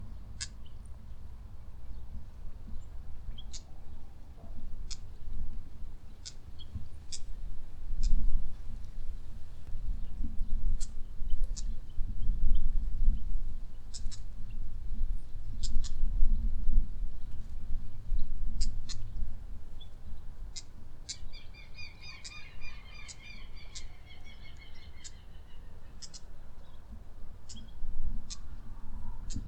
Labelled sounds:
Wren-like Rushbird (Phleocryptes melanops)
- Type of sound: call
- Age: adult
- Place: Departamento Colón, Entre Ríos, Argentina
- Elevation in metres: 10
- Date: 2020-05-09 08:30